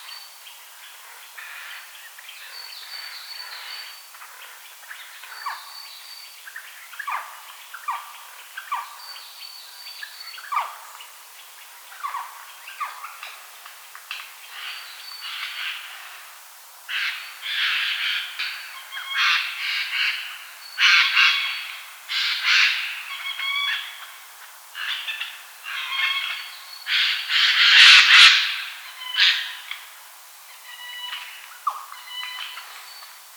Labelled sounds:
Eurasian Jay (Garrulus glandarius)